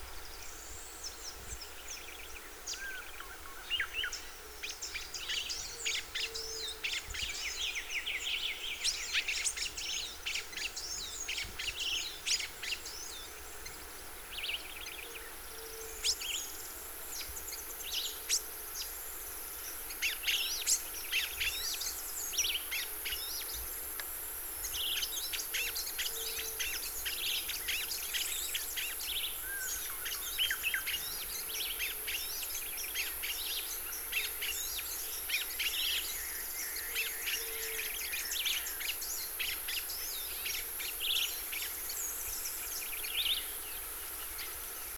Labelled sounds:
Magpie Tanager (Cissopis leverianus)
- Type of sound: song